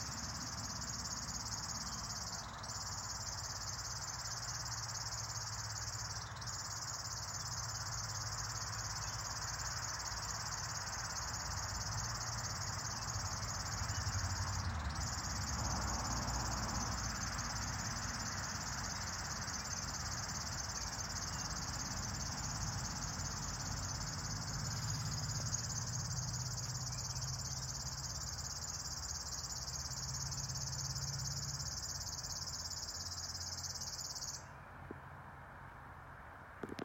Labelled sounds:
River Warbler (Locustella fluviatilis)
- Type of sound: song